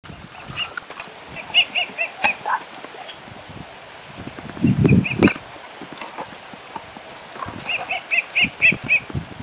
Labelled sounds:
Short-eared Owl (Asio flammeus)
- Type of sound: alarm call
- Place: Cristalina, Goiás, Brazil
- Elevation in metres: 1200
- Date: 2018-10-16 21:38
- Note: Em interação agonística/agressiva contra dois lobos guarás (Chrysocyon brachyurus)